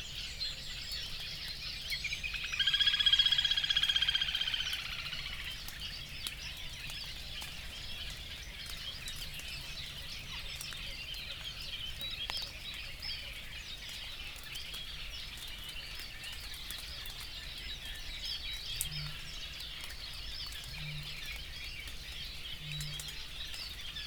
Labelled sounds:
Eurasian Bittern (Botaurus stellaris)
- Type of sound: song